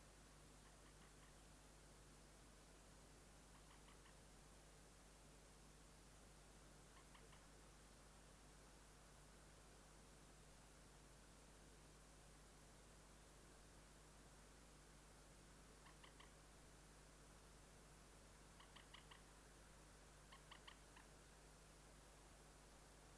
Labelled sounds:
Common Moorhen (Gallinula chloropus)
- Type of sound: nocturnal flight call
- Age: adult
- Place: Kinloch, Isle of Rum, Scotland, United Kingdom
- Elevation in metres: 10
- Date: 2021-04-14 02:39